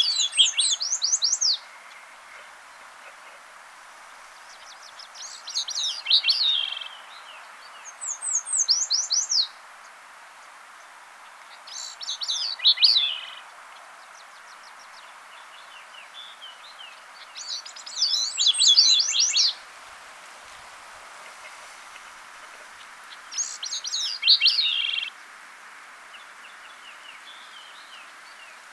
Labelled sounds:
Grey-cheeked Thrush (Catharus minimus)
- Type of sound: song